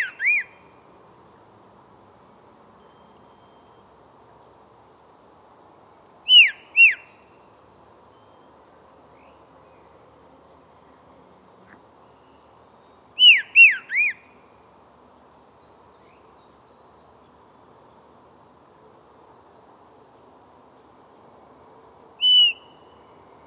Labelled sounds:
Dusky Robin (Melanodryas vittata)
- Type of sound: song